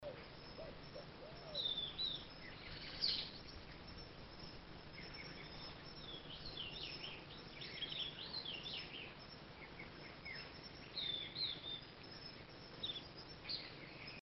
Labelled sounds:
Grey-breasted Flycatcher (Lathrotriccus griseipectus)
- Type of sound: call
- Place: Guayas: Pigio Forest, Cerro Blanco, Ecuador
- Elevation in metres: 140
- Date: 2019-05-08 10:30